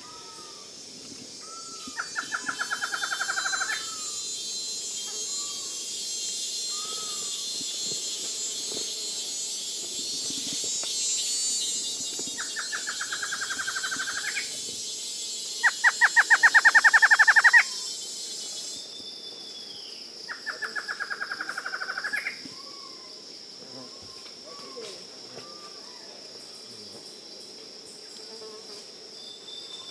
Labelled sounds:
Acre Antshrike (Thamnophilus divisorius)
- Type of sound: song